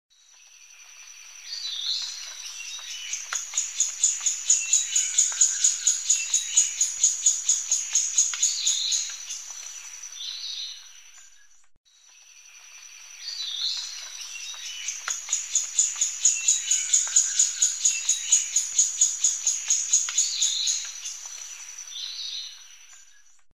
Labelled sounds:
Scaly-throated Foliage-gleaner (Anabacerthia variegaticeps)
- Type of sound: song
- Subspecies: temporalis
- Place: Pichincha: side road NW of San Miguel de Los Bancos, Ecuador
- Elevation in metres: 900
- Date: 1994-08-11